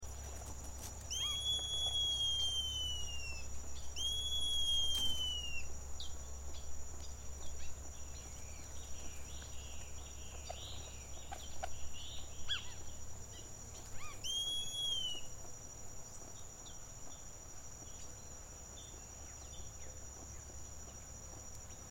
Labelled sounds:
Rusty-margined Flycatcher (Myiozetetes cayanensis)
- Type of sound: song
- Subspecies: cayanensis
- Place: Paragominas, PA, Brazil, Bacia 423
- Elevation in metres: 423
- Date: 2010-11-04 07:41